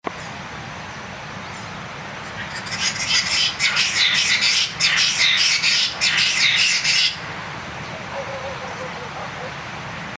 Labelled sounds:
Fasciated Wren (Campylorhynchus fasciatus)
- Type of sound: call
- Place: Ayampe, Manabí, Ecuador
- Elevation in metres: 0
- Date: 2017-12-19 16:30